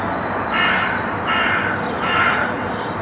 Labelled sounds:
Carrion Crow (Corvus corone)
- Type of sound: call
- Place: Reims, Marne, Grand Est, France
- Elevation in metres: 100
- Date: 2020-11-07 07:30